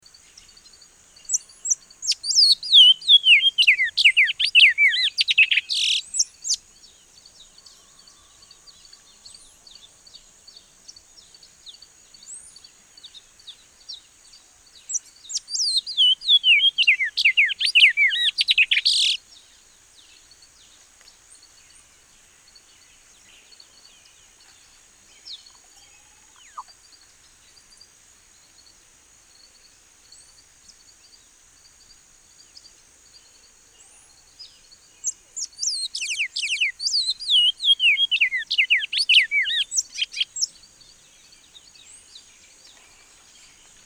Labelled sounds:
Black-billed Seed Finch (Sporophila atrirostris)
- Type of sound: song
- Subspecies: atrirostris
- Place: Paquisha-Guayzimi Road, 5km south of Paquisha, Zamora-Chinchipe, Ecuador
- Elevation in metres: 850
- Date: 2013-01-26 16:00